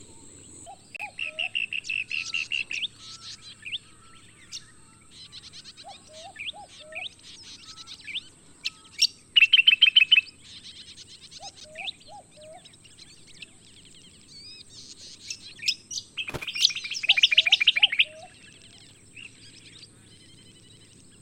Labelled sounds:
Brown Honeyeater (Lichmera indistincta)
- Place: Lake Clarendon, Lockyer Valley Regional, Queensland, Australia
- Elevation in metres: 80
- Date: 2000-11-21 05:20
- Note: species seen in the area but not sure whether this is its song; there are imitations involved as well (eg, bee-eater)